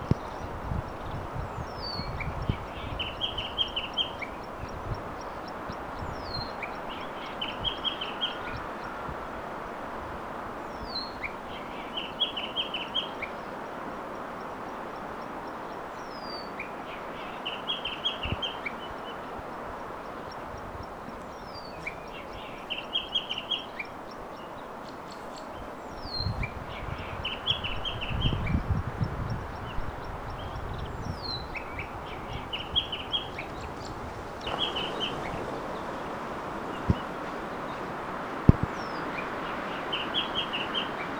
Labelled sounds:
Chestnut-vented Warbler (Curruca subcoerulea)
- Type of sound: call